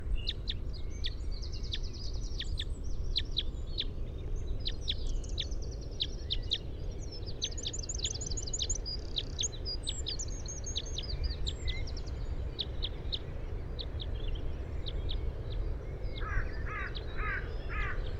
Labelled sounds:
Red Crossbill (Loxia curvirostra)
- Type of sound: flight call
- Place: Courtown, Wexford, County Wexford, Ireland
- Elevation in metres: 10
- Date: 2022-03-22 09:30